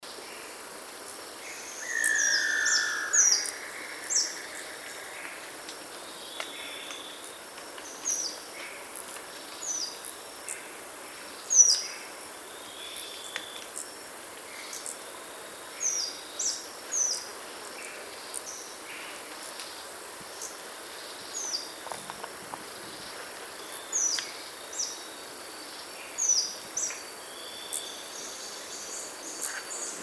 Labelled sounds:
Giant Antshrike (Batara cinerea)
- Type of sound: call
- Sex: male
- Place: Parque Estadual Intervales. Barra Grande, Brazil
- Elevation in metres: 900
- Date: 2004-04-06 10:27
- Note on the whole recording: humid forest - natural and after playback